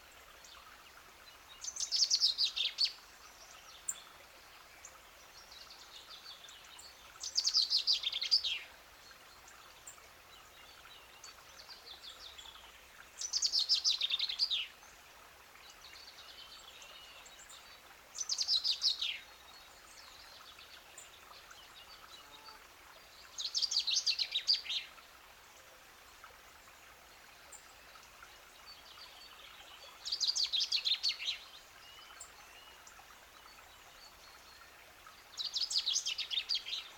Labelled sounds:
Common Chaffinch (Fringilla coelebs)